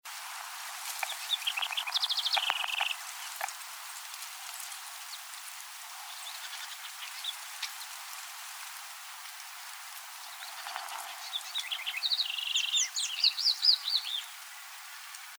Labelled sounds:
House Wren (Troglodytes aedon)
- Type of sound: song
- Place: Upper Sorata valley, La Paz, Bolivia
- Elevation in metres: 3500
- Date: 2009-09-26 14:00
- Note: Natural song from male, with female answering at 0:12 from arid brush in temperate zone